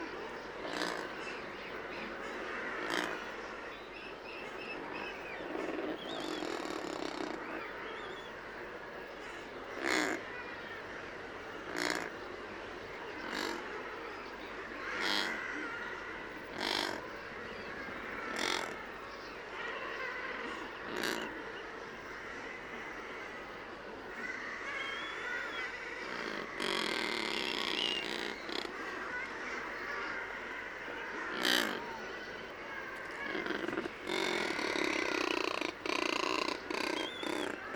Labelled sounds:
Razorbill (Alca torda)
- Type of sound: call